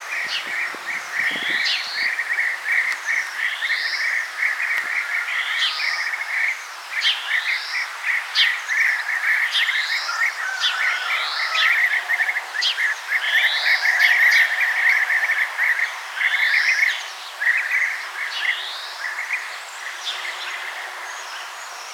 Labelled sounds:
European Bee-eater (Merops apiaster)
- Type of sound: flight call
- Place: Tarifa, Spain
- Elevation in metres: 30
- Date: 2015-03-30 08:30
- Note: Flock of birds migrating